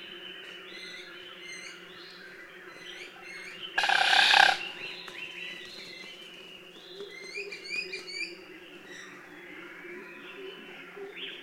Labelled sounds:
African Broadbill (Smithornis capensis)